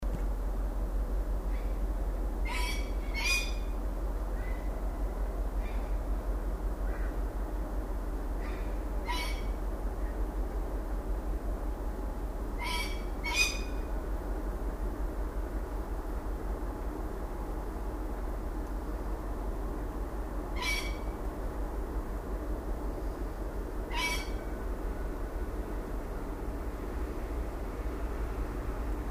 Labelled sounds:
Tawny Owl (Strix aluco)
- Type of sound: call
- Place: Lampertheim, Hessen, Germany
- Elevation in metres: 90
- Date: 2010-10-08 02:35